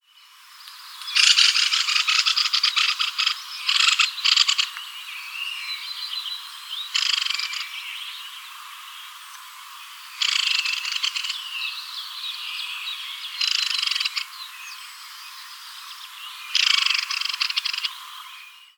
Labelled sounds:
Mistle Thrush (Turdus viscivorus)
- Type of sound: alarm call
- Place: Gaushorner Moor, Dithmarschen, Schleswig-Holstein, Germany
- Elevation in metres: 1
- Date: 2011-04-25